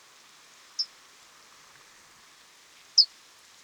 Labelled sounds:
Pine Bunting (Emberiza leucocephalos)
- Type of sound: call
- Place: Argalant, Töv, Mongolia
- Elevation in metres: 1200
- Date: 2022-09-19 08:00